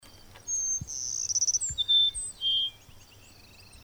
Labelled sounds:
Cassin's Sparrow (Peucaea cassinii)
- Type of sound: flight song
- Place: Las Cienegas National Conservation Area, Arizona, United States
- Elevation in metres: 1400
- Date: 2011-08-19 07:05